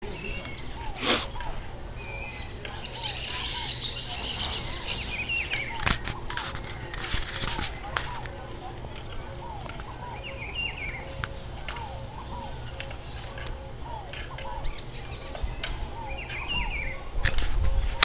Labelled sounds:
Rufous-browed Peppershrike (Cyclarhis gujanensis)
- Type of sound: song
- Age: adult
- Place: Arenópolis, Goiás, Brazil
- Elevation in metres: 420
- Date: 2021-03-10 8:11
- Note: Christ's square with Amaury Bueno Cardoso